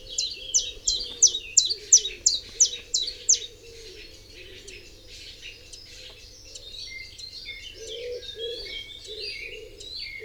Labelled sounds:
Common Chiffchaff (Phylloscopus collybita)
- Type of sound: song